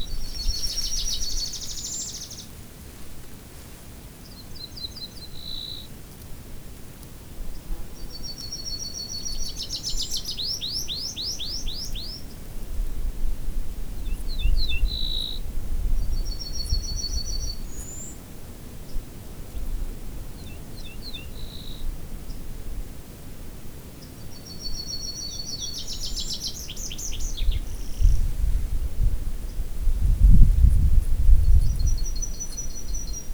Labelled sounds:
Yellowhammer (Emberiza citrinella)
- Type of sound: song